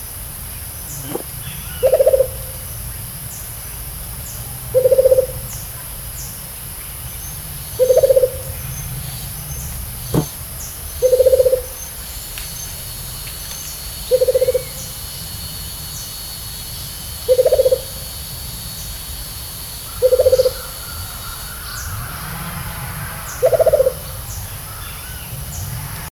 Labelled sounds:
Rufous-capped Motmot (Baryphthengus ruficapillus)
- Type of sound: call